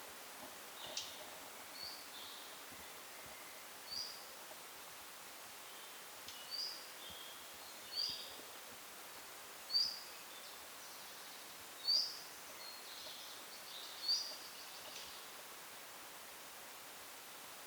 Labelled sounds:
Semicollared Flycatcher (Ficedula semitorquata)
- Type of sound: alarm call, call
- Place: Mtskheta-Mtianeti, Georgia
- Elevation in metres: 1500
- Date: 2019-06-06 15:30
- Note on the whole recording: alarm/excitement calls of at least two birds, one of them a male carrying food; a more distant bird calling in the beginning, a closer bird (the male) joining from 0:21; note the similarity of the calls to the corresponding alarm calls of Common Redstarts, as well as the similarity of the high-pitched call to the Caucasian-type of the Chaffinch "rain call"